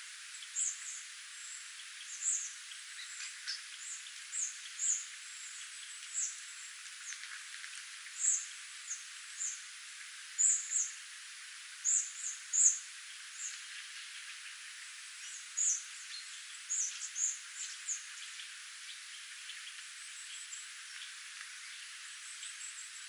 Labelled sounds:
Hawfinch (Coccothraustes coccothraustes)
- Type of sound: call